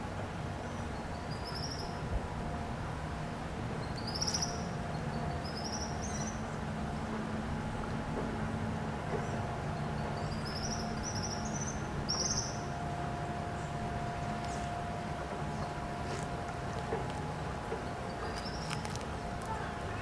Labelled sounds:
Tropical Kingbird (Tyrannus melancholicus)
- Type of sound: song
- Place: Cortijo de San José, Sabaneta, Antioquia, Colombia
- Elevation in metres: 1700
- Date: 2013-10-28 15:20